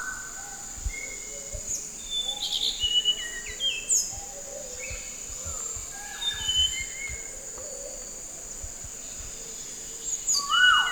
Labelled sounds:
Sulawesi Blue Flycatcher (Cyornis omissus)
- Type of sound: song